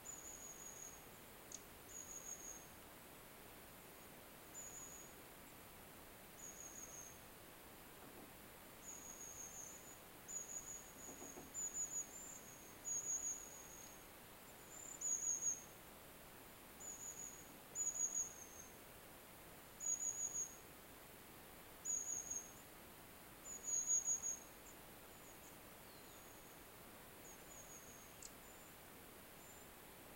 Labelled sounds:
Long-tailed Tit (Aegithalos caudatus)
- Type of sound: call